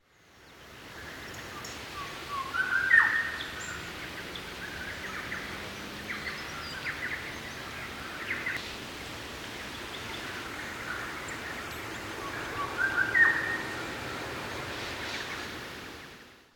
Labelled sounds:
Grey Shrikethrush (Colluricincla harmonica)
- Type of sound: song
- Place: Newnes Plateau, New South Wales, Australia
- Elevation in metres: 1100
- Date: 2013-08-31 16:30